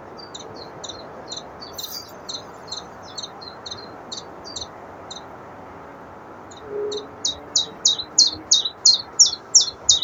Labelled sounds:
Common Chiffchaff (Phylloscopus collybita)
- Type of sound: song